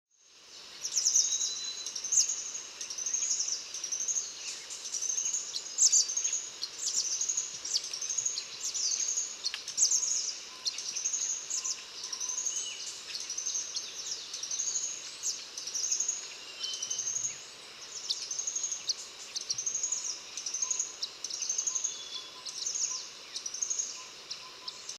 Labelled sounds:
Grey-chinned Minivet (Pericrocotus solaris)
- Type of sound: song and call
- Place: Old road area. Fraser's Hill (Bukit Fraser), Pahang, Malaysia
- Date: 2014-05-27 16:00